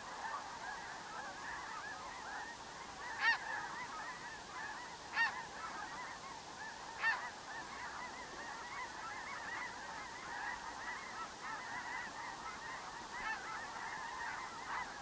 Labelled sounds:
Snow Goose (Anser caerulescens)
- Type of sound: call